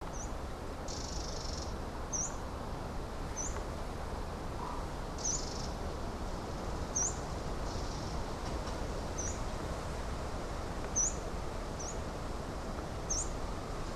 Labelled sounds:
Yellow-browed Warbler (Phylloscopus inornatus)
- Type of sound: call
- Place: Monte Gordo NP, Sao Nicolau, Cape Verde
- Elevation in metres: 1000
- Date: 2019-01-28 12:00
- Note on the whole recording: In this day in Monte Gordo National Park , I recorded 9 different Yellow-browed Warblers, the birds was very territorial